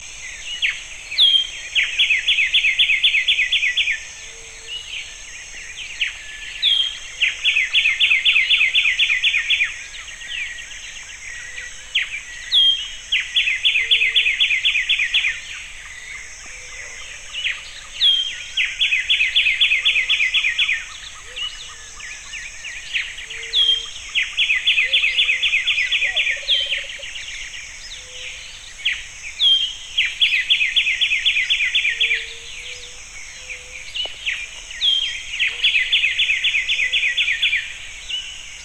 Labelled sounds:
Black-striped Sparrow (Arremonops conirostris)
- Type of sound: song
- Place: Canoabo area, Carabobo 200 -, Venezuela
- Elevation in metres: 300
- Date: 1996-08-14 06:00